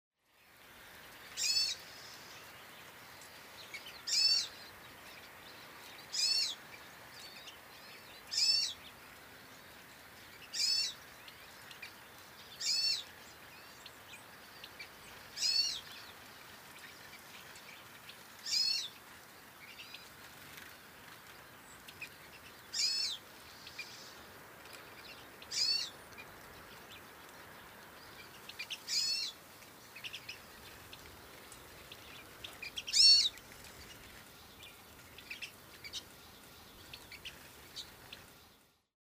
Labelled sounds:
Pine Siskin (Spinus pinus)
- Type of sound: call
- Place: Davis Mountains State Park, Jeff Davis Co, Texas, United States
- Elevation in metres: 1500
- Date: 2012-04-04 14:16
- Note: call came from flock at bird feeders